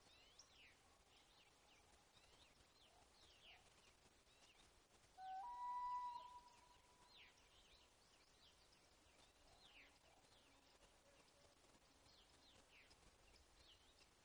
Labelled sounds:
Common Loon (Gavia immer)
- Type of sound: call